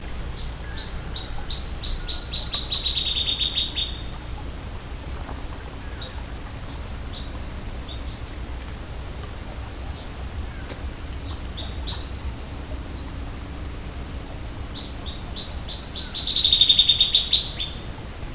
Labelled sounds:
Lesser Woodcreeper (Xiphorhynchus fuscus)
- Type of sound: call, song
- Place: Siderópolis, Santa Catarina state, Brazil
- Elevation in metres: 180
- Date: 2014-08-10 17:30